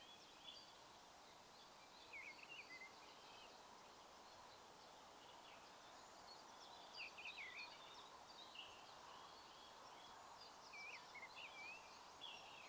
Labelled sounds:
Eurasian Nuthatch (Sitta europaea)